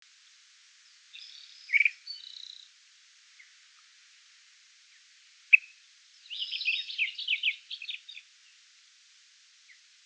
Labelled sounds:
Ash-throated Flycatcher (Myiarchus cinerascens)
- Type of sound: call
- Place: Geneva, Jefferson County, Oregon, United States
- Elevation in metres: 850
- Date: 2018-06-09 10:32